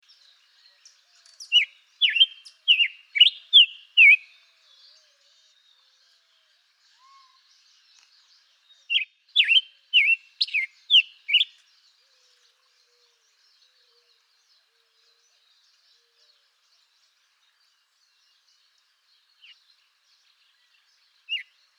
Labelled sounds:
Hepatic Tanager (Piranga hepatica)
- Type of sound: subsong
- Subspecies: hepatica
- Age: adult
- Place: Portal, Arizona, United States
- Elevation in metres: 1400
- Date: 2022-05-31 07:49
- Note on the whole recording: female-plumaged (one-year-old male?), singing (subsong?) from interior perches 15 m up in an Arizona Cypress, near the top; it departed to chase an Acorn Woodpecker (!?); the species usually breeds a little higher in elevation nearby (late arriving young bird prospecting?); interval altered at 2:29 and 2:49